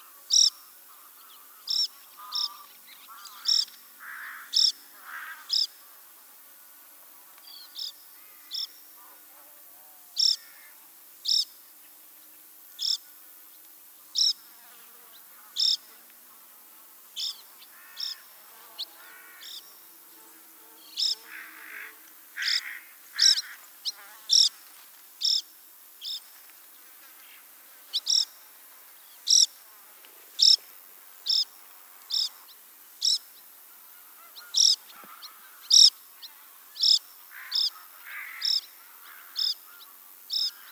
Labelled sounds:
Sand Martin (Riparia riparia)